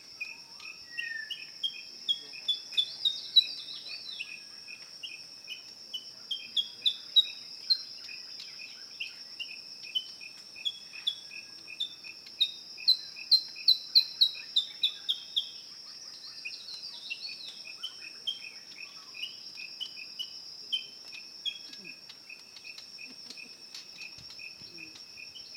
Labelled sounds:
Olive Sunbird (Cyanomitra olivacea)